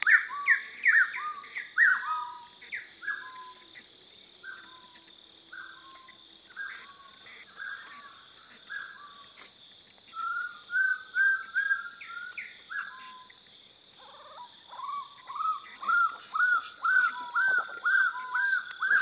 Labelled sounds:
White-cheeked Partridge (Arborophila atrogularis)
- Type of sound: song
- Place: Hazarikhil Wildlife Sanctuary, Chittagong District, Chittagong Division, Bangladesh
- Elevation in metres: 24
- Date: 2021-03-19 08:30